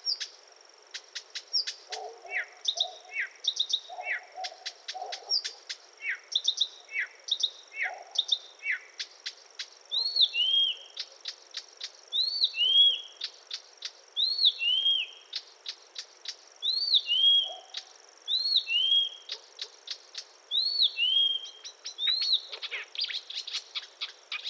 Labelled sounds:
Blyth's Reed Warbler (Acrocephalus dumetorum)
- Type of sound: song